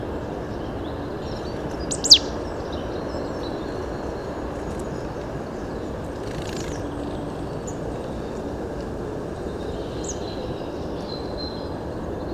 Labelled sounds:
Marsh Tit (Poecile palustris)
- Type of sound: call
- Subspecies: palustris
- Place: Baarn, Baarn, Utrecht, Netherlands
- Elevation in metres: 10
- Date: 2021-03-26 09:00
- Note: Loud call, followed by wing beats and softer calls when it flies away